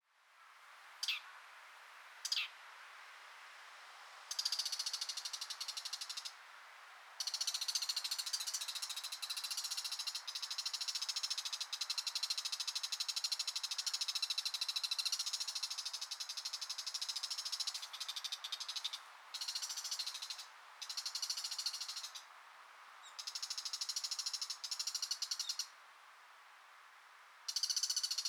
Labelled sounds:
Bull-headed Shrike (Lanius bucephalus)
- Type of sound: call
- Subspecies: bucephalus
- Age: juvenile
- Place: Suncheon-si, Jeollanam-do, South Korea
- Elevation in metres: 10
- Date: 2023-04-17 15:00